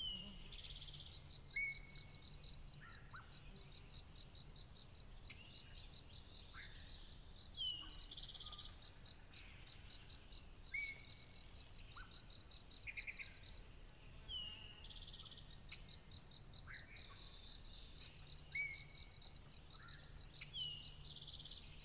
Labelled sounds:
Blue-winged Warbler (Vermivora cyanoptera)
- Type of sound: song